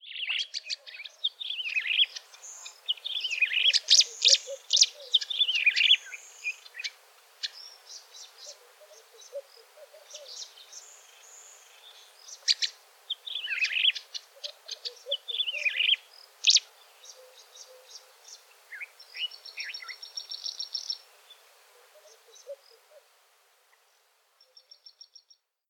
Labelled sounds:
Levaillant's Cisticola (Cisticola tinniens)
- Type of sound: song
- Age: adult
- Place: City of Matlosana (near Klerksdorp), Southern DC, North West, South Africa
- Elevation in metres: 1300
- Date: 2021-12-28 15:00
- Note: Calling from tangled undergrowth along gravel road